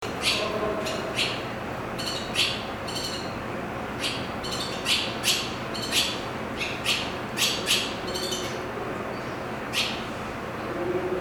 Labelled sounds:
Barn Swallow (Hirundo rustica)
- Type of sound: call
- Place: Chinaz, Chinaz District, Tashkent Province, Uzbekistan
- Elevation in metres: 260
- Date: 2014-05-03 14:00